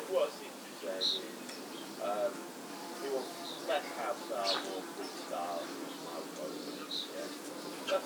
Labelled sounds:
Common Starling (Sturnus vulgaris)
- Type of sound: call, flight call
- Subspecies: vulgaris
- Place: Knott End-on-Sea, Fylde, Lancashire, England, United Kingdom
- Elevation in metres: 0
- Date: 2021-06-29 07:22